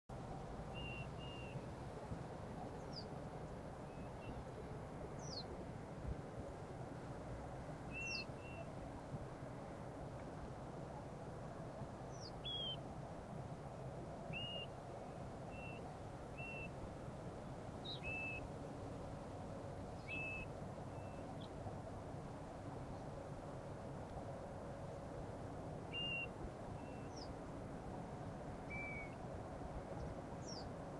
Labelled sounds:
European Golden Plover (Pluvialis apricaria)
- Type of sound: flight call
- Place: Dahme-Spreewald (near Heidesee), Brandenburg, Germany
- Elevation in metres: 30
- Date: 2016-09-21 07:10